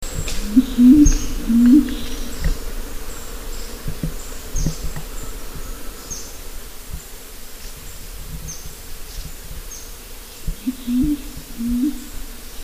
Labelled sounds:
Mountain Imperial Pigeon (Ducula badia)
- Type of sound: song
- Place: Buxa Tiger Reserve, West Bengal, India
- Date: 2006-02-06